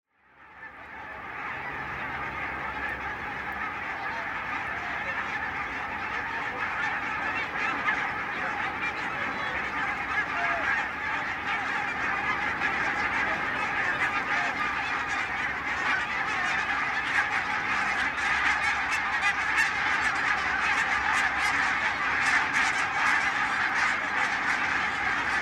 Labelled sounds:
Barnacle Goose (Branta leucopsis)
- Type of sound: flight call
- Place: Caerlaverock WWT, Dumfries and Galloway, Scotland, United Kingdom
- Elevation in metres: 10
- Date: 2014-12-06 16:00
- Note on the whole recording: large flock flying over